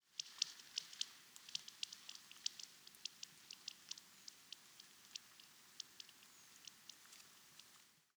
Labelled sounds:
Corn Bunting (Emberiza calandra)
- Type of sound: flight call
- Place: Tudela (near Arguedas), Navarre, Navarre, Spain
- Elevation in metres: 300
- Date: 2023-02-03 13:30